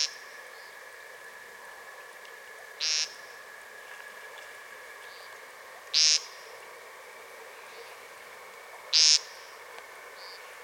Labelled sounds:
American Woodcock (Scolopax minor)